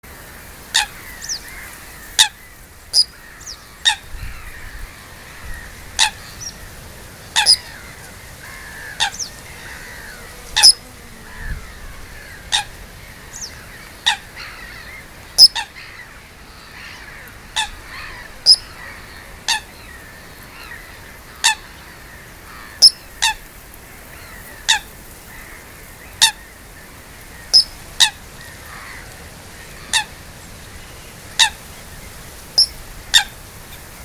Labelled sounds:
Eurasian Coot (Fulica atra)
- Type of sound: alarm call, call
- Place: Alatyr, Russian Federation
- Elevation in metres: 80
- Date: 2014-06-19 15:30